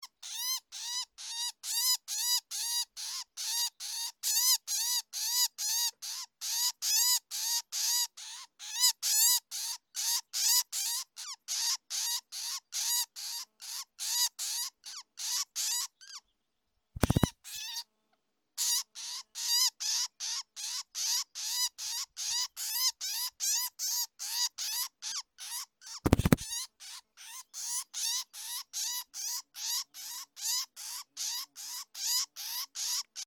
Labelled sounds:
Red-backed Shrike (Lanius collurio)
- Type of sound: alarm call
- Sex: female
- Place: Neretas pagasts, Nereta Municipality, Latvia
- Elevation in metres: 100
- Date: 2016-05-28 11:00